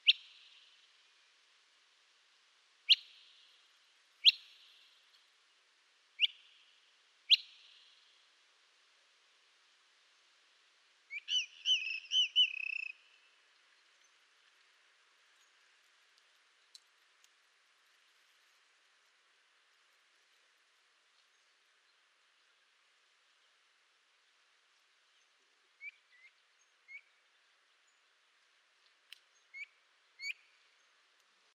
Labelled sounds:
Dusky-capped Flycatcher (Myiarchus tuberculifer)
- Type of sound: call
- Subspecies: olivascens
- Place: Portal, Arizona, United States
- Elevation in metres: 1400
- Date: 2015-05-26 12:42
- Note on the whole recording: calls from nesting pair near nest cavity in sycarmore along a stream; mostly whit calls, also whip and trill